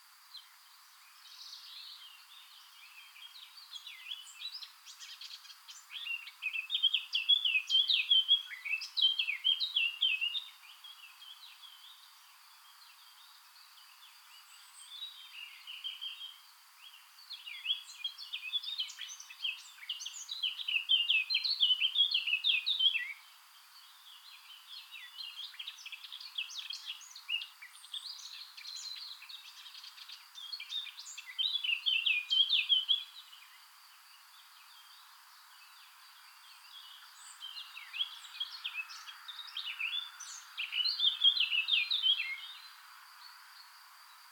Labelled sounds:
Eurasian Blackcap (Sylvia atricapilla)
- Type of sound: song
- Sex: male
- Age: adult
- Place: Nantiat, Haute-Vienne, Nouvelle-Aquitaine, France
- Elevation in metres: 280
- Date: 2020-04-27 15:00